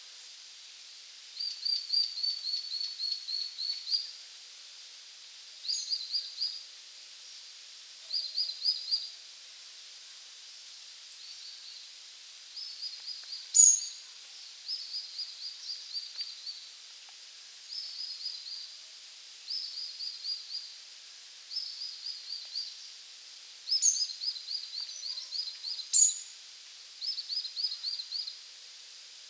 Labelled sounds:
Rough-legged Tyrannulet (Phyllomyias burmeisteri)
- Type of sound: alarm call, subsong
- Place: Parque Estadual da Serra da Cantareira, Guarulhos, São Paulo, Brazil
- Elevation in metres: 890
- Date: 1994-09-04 10:25
- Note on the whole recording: DCB 051-27